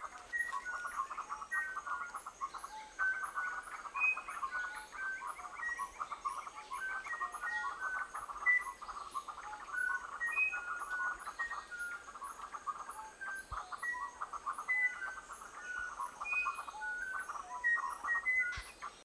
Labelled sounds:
Song Wren (Cyphorhinus phaeocephalus)